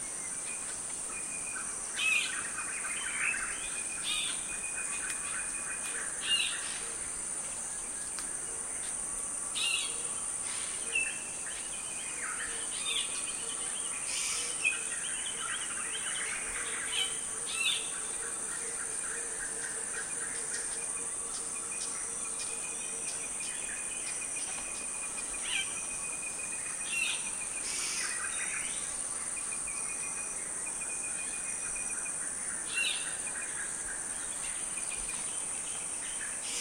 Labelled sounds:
Copper-tailed Starling (Hylopsar cupreocauda)
- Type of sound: call